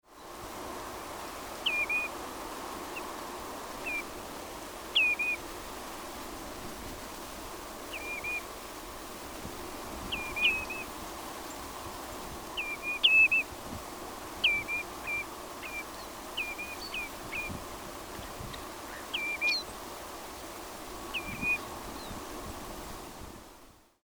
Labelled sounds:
Common Redshank (Tringa totanus)
- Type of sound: flight call
- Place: Crossley's Plantation, Holmfirth, West Yorkshire, United Kingdom
- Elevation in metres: 400
- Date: 2021-03-31 09:32
- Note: Flight calls from two unseen birds